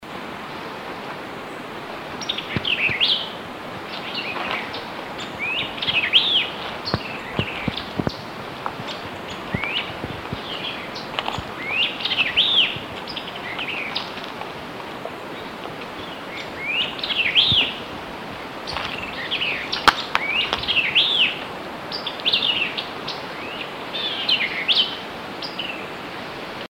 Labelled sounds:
White-eyed Vireo (Vireo griseus)
- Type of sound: song
- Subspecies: griseus
- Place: Reserva de la Biósfera Sian Ka'an, Muyil, Quintana Roo, Mexico
- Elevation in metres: 10
- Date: 2010-03-07 10:00